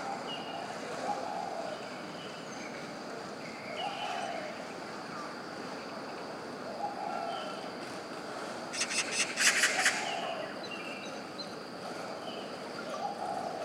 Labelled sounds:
Oriental Magpie (Pica serica)
- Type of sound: call